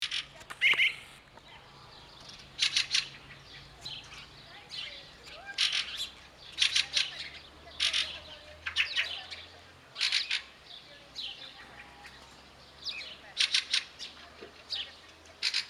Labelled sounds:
Fieldfare (Turdus pilaris)
- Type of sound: song
- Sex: male
- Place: Toky, Pidvolochys'kyi district, Ternopil's'ka oblast, Ukraine
- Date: 2016-05-08 18:47